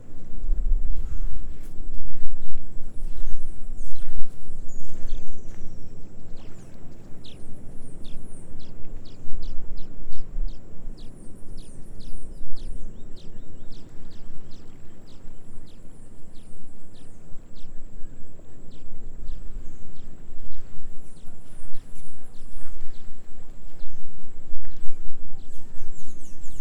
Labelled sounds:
Grey-breasted Martin (Progne chalybea)
- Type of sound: song
- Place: Rio Caña, Ngäbe-Buglé, Panama
- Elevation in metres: 0
- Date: 2018-10-01 07:20